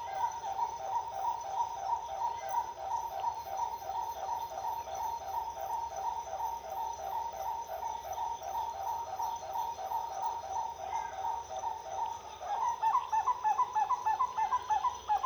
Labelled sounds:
Spot-winged Wood Quail (Odontophorus capueira)